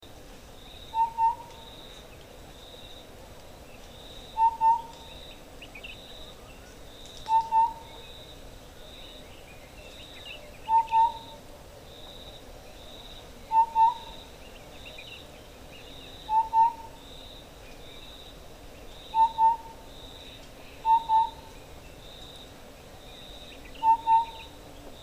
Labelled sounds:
Tropical Boubou (Laniarius major)
- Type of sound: call
- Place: South Luangwa National Park Home, Zambia
- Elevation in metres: 510
- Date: 2006-07-19 06:15
- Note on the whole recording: Double hoopoe-like call